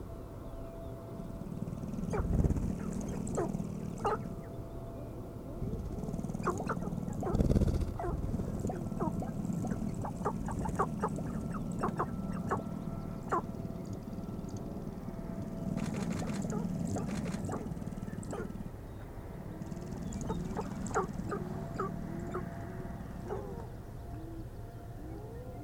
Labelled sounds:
Sharp-tailed Grouse (Tympanuchus phasianellus)
- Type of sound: drumming, song
- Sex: male
- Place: Trapper Mine, Moffat Co., Colorado, United States
- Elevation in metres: 1900
- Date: 2015-04-24 07:29